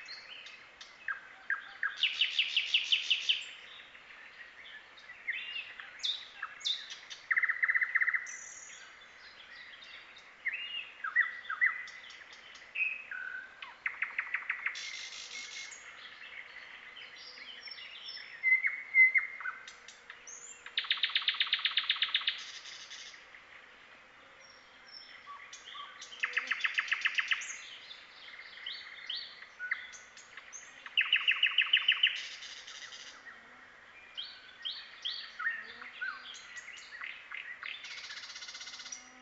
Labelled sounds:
Thrush Nightingale (Luscinia luscinia)
- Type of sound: song